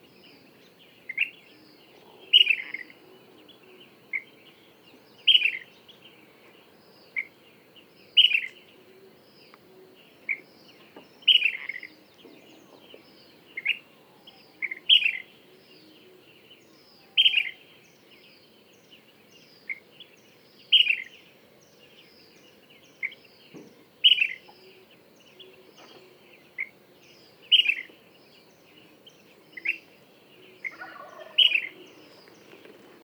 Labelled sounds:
Ash-throated Flycatcher (Myiarchus cinerascens)
- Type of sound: song